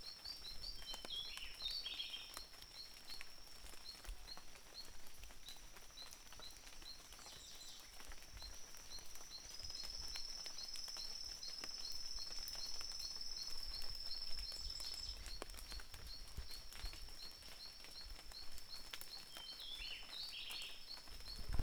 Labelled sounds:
Speckle-breasted Wren (Pheugopedius sclateri)
- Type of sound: song
- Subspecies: paucimaculatus
- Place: sendero Bola de Oro, PN Machalilla, Manabí, Ecuador
- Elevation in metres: 240
- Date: 2021-12-16 07:30